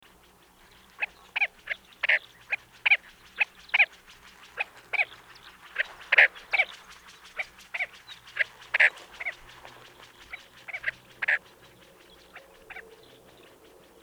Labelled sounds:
Chestnut-bellied Sandgrouse (Pterocles exustus)
- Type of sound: call
- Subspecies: ellioti
- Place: Aledeghe WIldlife Reserve, Ethiopia
- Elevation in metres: 800
- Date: 2014-12-23 08:00